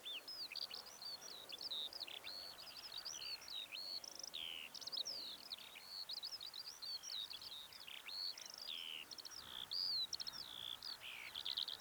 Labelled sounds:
Eurasian Skylark (Alauda arvensis)
- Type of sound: song